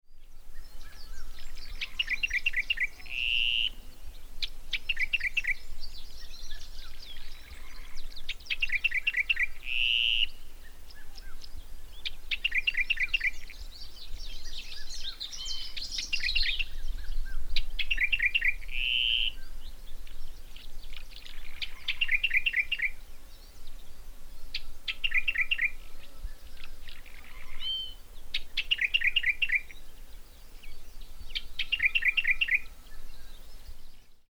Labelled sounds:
African Yellow Warbler (Iduna natalensis)
- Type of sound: song
- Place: Sphinx, above Monk's Cowl, Drakensberg, KwaZulu-Natal, South Africa
- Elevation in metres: 1700
- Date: 2015-11-23 09:00